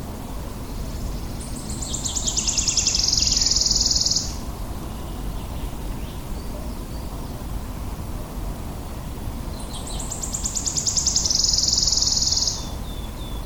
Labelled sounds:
Wood Warbler (Phylloscopus sibilatrix)
- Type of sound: Song